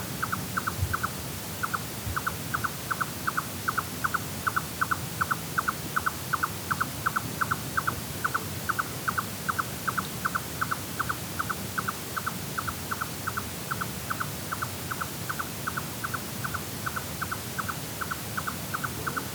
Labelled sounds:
Red-necked Nightjar (Caprimulgus ruficollis)
- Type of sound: song